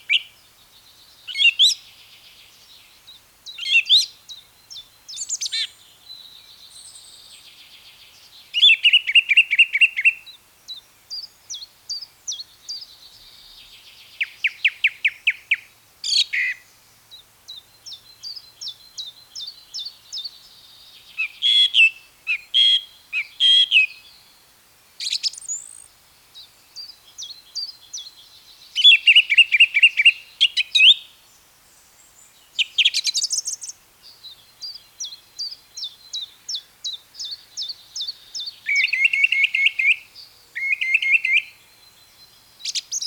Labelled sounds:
Song Thrush (Turdus philomelos)
- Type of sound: song